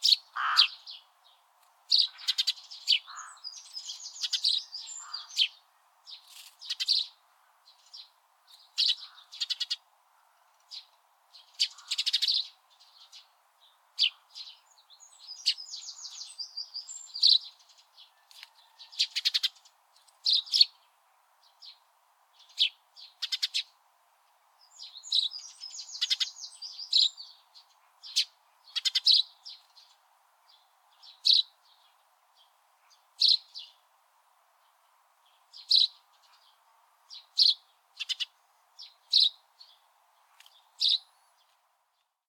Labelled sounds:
Eurasian Tree Sparrow (Passer montanus)